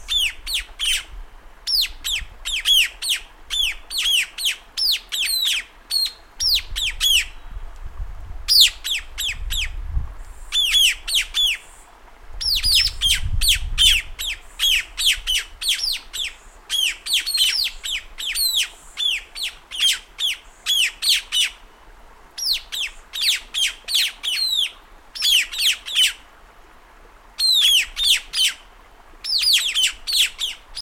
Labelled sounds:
White-capped Tanager (Sericossypha albocristata)
- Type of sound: call
- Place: Santa Rosa de Cabal, Risaralda, Colombia
- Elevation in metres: 2100
- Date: 2016-01-31 14:30